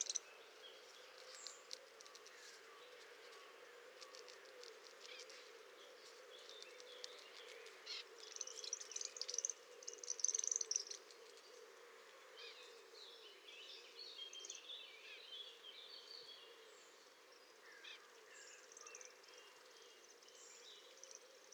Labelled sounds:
Common Grasshopper Warbler (Locustella naevia)